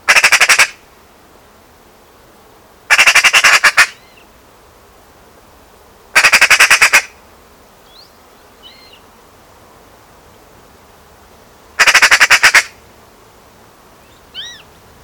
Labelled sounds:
Eurasian Magpie (Pica pica)
- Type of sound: call